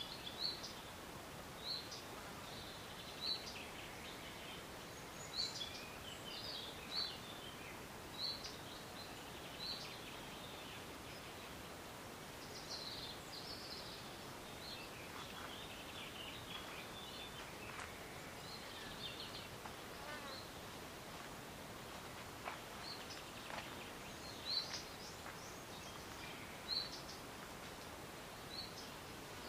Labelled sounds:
Common Redstart (Phoenicurus phoenicurus)
- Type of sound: call